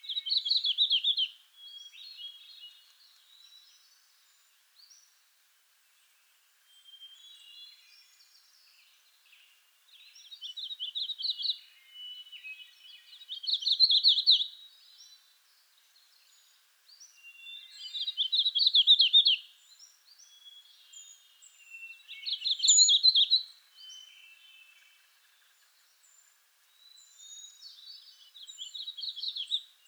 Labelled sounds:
Painted Whitestart (Myioborus pictus)
- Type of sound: duet